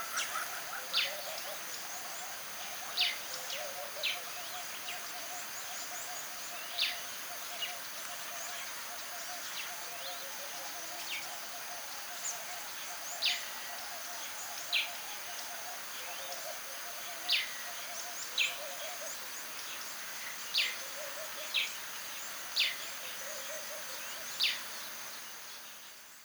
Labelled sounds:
Northern Grey-headed Sparrow (Passer griseus)
- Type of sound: call